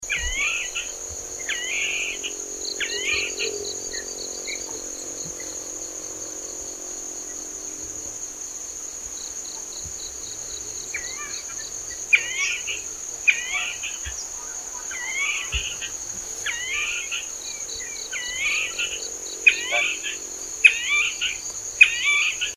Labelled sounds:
Cinnamon-banded Kingfisher (Todiramphus australasia)
- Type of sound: call, song
- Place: Sumba - forest patch km 51, Indonesia
- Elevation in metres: 650
- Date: 2015-06-14 17:00